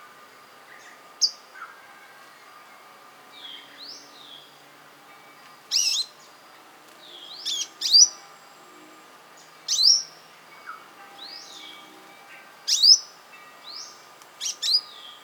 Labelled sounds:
Brown-throated Sunbird (Anthreptes malacensis)
- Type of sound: song